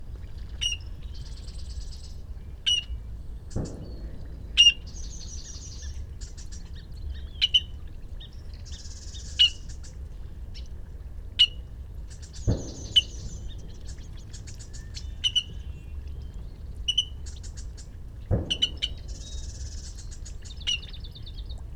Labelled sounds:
Virginia Rail (Rallus limicola)
- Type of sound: call
- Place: Ciénegas del Lerma, México, Mexico
- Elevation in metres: 2600
- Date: 2017-08-06 10:00